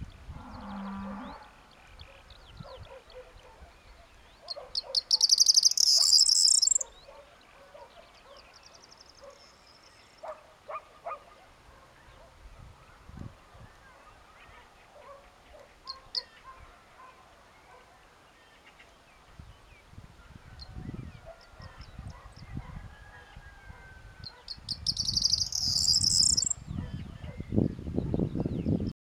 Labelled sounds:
Corn Bunting (Emberiza calandra)
- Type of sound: song